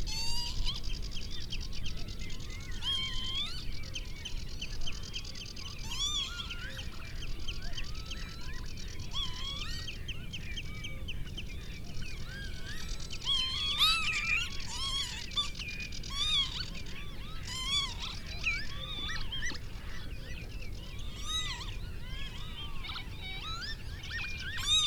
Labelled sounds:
Northern Lapwing (Vanellus vanellus)